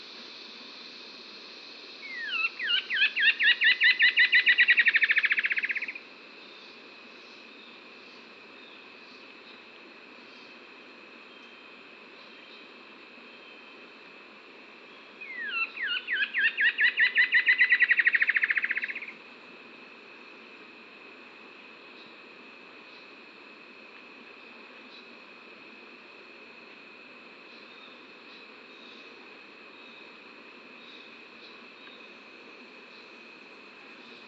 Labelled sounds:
Common Paradise Kingfisher (Tanysiptera galatea)
- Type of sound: song
- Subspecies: doris
- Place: Morotai Timur, Kabupaten Pulau Morotai, Maluku Utara, Indonesia
- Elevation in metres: 240
- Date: 2017-07-11 15:30